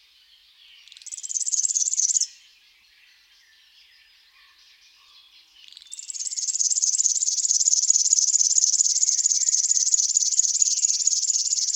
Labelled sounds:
River Warbler (Locustella fluviatilis)
- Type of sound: song